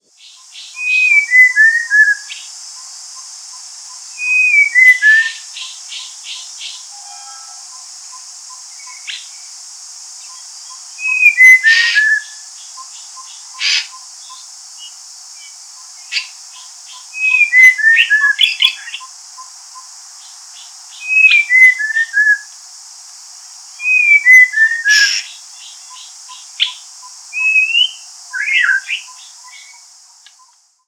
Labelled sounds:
Red-capped Robin-Chat (Cossypha natalensis)
- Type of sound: song, hooter of sorts
- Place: uMhlathuze Local Municipality (near Richards Bay), (South) Uthungulu DC, KwaZulu-Natal, South Africa
- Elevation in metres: 40
- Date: 2021-02-06 06:00